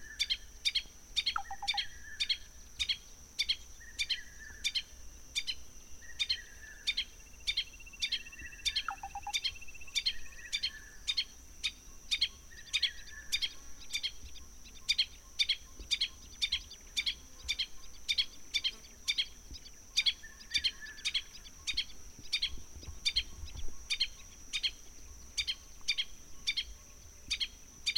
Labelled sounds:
Trilling Cisticola (Cisticola woosnami)
- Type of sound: call